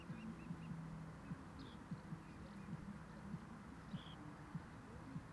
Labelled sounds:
Dunlin (Calidris alpina)
- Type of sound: call
- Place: Gmina Rydzyna (near Dąbcze), leszczyński, wielkopolskie, Poland
- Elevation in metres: 90
- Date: 2019-08-17 20:20